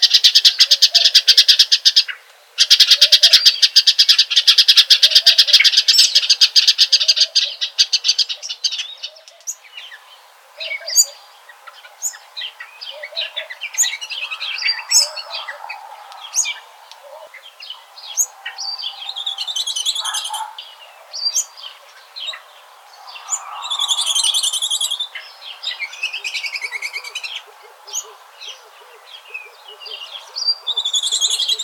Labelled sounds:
Amethyst Sunbird (Chalcomitra amethystina)
- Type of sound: call